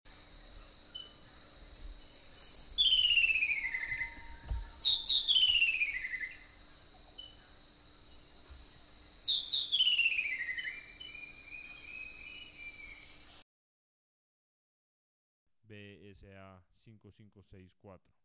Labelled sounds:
White-breasted Wood Wren (Henicorhina leucosticta)
- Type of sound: song
- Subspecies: leucosticta
- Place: PNN Chiribiquete, cunaré- Amú, Colombia
- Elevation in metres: 350
- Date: 2001-01-02